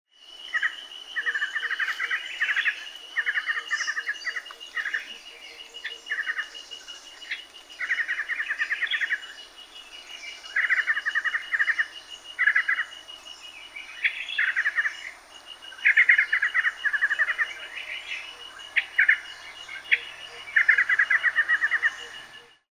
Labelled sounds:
White-throated Greenbul (Phyllastrephus albigularis)